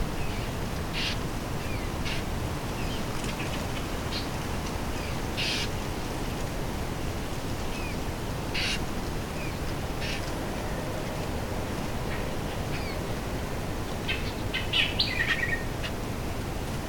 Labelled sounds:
Nauru Reed Warbler (Acrocephalus rehsei)
- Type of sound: call
- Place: Ewa, Nauru
- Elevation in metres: 20
- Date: 2017-02-25 02:00
- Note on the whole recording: Two birds feeding in ground cover alongside road